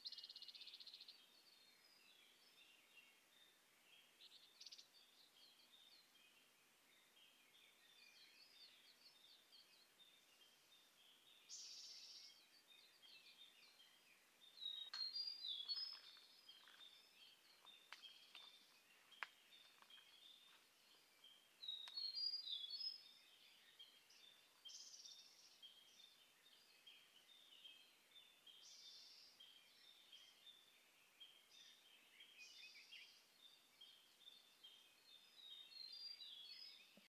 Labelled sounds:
Grey-cheeked Fulvetta (Alcippe morrisonia)
- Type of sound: call, song
- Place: 青之坞Hang Zhou Shi, Zhe Jiang Sheng, China
- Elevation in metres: 30
- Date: 2018-05-13 08:00